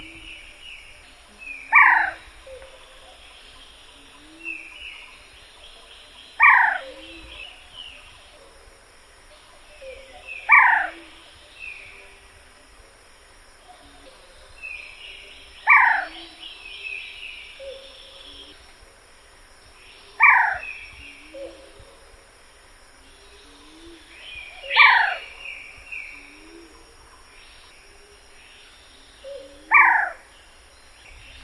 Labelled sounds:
Bornean Banded Pitta (Hydrornis schwaneri)
- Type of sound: call
- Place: Borneo Rainforest Lodge, Danum Valley, Sabah, Borneo, Malaysia
- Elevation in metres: 170
- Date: 2015-09-02 09:30